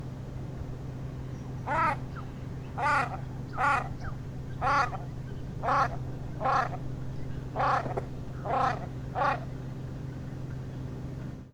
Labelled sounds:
Common Shelduck (Tadorna tadorna)
- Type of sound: call
- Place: Bad Dürkheim (near Bockenheim an der Weinstraße), Rheinland-Pfalz, Germany
- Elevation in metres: 130
- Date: 2020-03-08 10:00